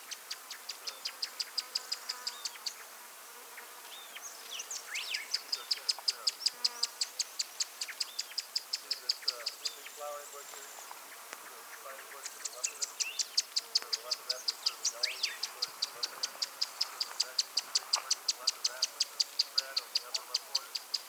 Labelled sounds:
Bolivian Earthcreeper (Tarphonomus harterti)
- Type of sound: song?